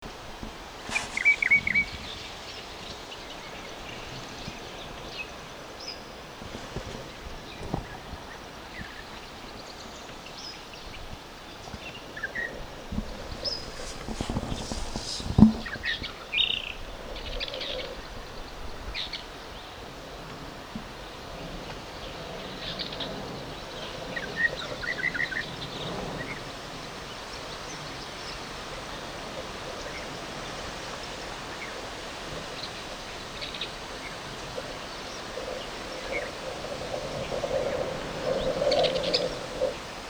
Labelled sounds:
Lesser Swamp Warbler (Acrocephalus gracilirostris)
- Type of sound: call
- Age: adult
- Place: Kromelmboogspruit, nr Lokshoek, Jagersfontein, Free State, South Africa
- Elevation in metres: 1300
- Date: 2021-10-23 11:00